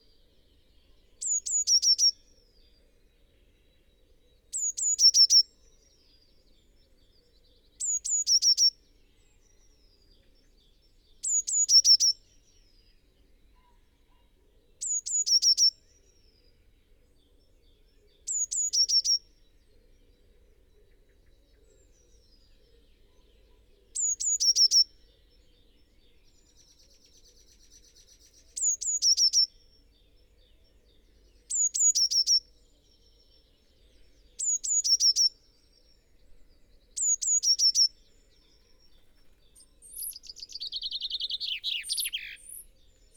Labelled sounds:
Eurasian Blue Tit (Cyanistes caeruleus)
- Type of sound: call